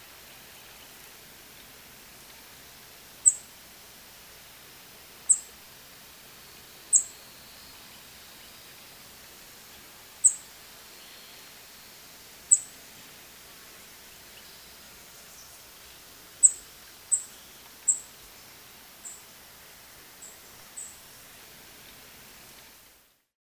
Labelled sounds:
Cape May Warbler (Setophaga tigrina)
- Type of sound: call